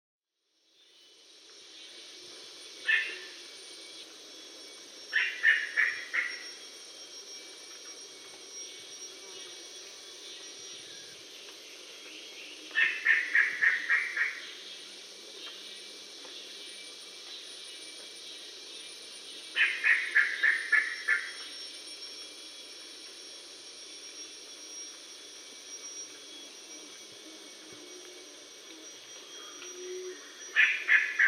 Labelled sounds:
Malayan Peacock-Pheasant (Polyplectron malacense)
- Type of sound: call
- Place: Yong trail. Taman Negara, Pahang, Malaysia
- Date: 2014-06-02 15:00